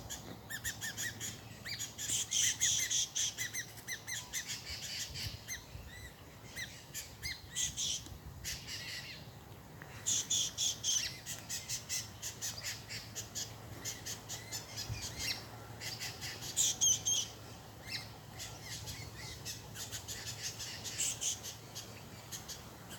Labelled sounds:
Brown Honeyeater (Lichmera indistincta)
- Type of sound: call